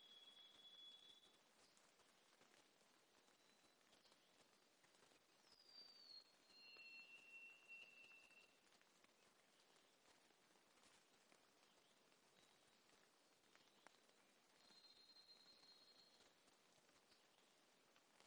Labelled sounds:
Varied Thrush (Ixoreus naevius)
- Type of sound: song